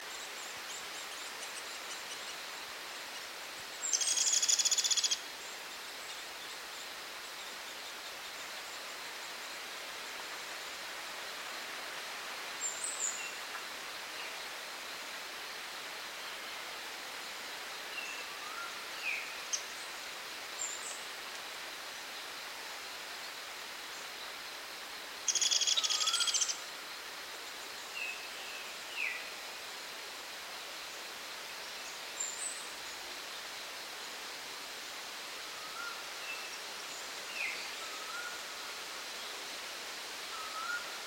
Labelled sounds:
Sunda Pygmy Woodpecker (Yungipicus moluccensis)
- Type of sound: song
- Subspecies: grandis
- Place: Pintumas, Alor Island, Indonesia
- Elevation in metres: 40
- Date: 2012-08-09 08:00